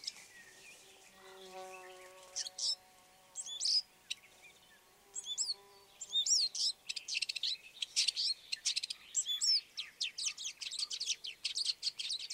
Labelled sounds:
Red-backed Shrike (Lanius collurio)